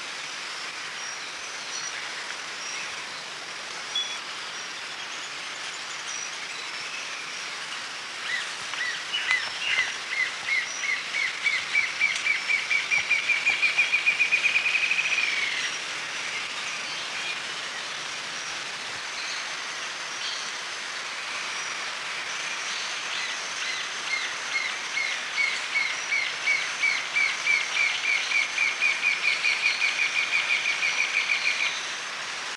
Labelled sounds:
Green-tailed Jacamar (Galbula galbula)
- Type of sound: song